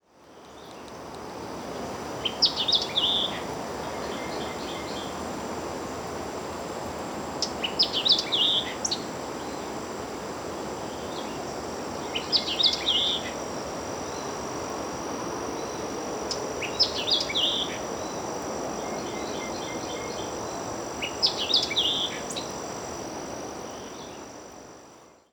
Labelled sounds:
White-eyed Vireo (Vireo griseus)
- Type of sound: song
- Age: adult
- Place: Santa Ana National Wildlife Refuge, Texas, United States
- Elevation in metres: 30
- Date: 2022-02-23 7:49
- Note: natural vocialization